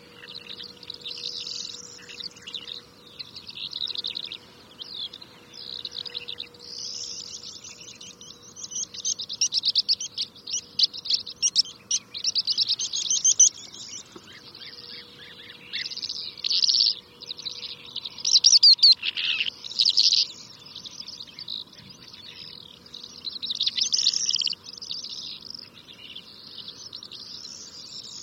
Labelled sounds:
Calandra Lark (Melanocorypha calandra)
- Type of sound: song